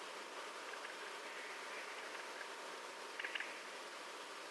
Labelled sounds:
Common Moorhen (Gallinula chloropus)
- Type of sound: nocturnal flight call
- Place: Casa Vilanova i la Geltrú, Catalunya, Spain
- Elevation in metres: 20
- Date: 2021-05-08 01:25
- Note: NocMig in the Catalan coast. Is it a mareca strepera? I really do not know